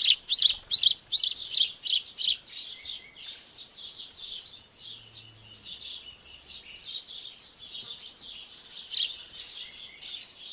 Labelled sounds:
House Sparrow (Passer domesticus)